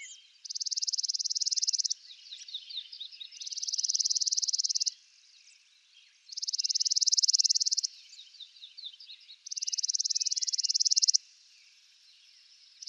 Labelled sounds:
Chipping Sparrow (Spizella passerina)
- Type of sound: song